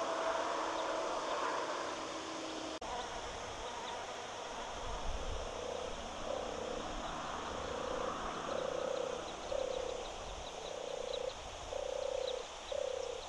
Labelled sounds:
European Turtle Dove (Streptopelia turtur)
- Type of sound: song